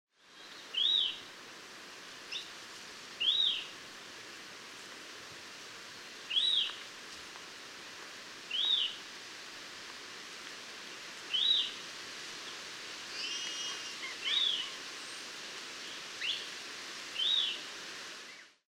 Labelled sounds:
Chestnut-bellied Nuthatch (Sitta cinnamoventris)
- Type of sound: call
- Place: Sattal, Nainital, Uttarakhand, India
- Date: 2019-04-14 10:00